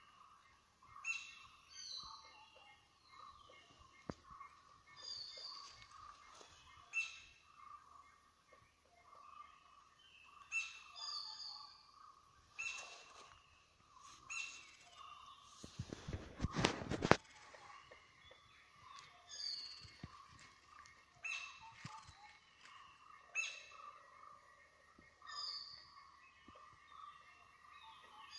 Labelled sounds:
White-bellied Woodpecker (Dryocopus javensis)
- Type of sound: call